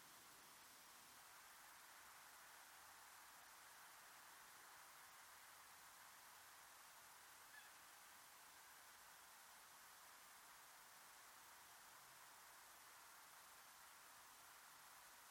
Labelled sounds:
Tawny Owl (Strix aluco)
- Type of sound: song